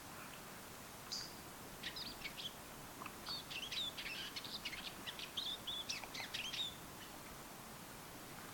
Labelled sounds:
Eurasian Siskin (Spinus spinus)
- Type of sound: subsong
- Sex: male
- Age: adult
- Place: Biebrza NP, Gmina Goniądz, Powiat moniecki, podlaskie, Poland
- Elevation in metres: 110
- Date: 2020-01-16 12:30
- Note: on the alder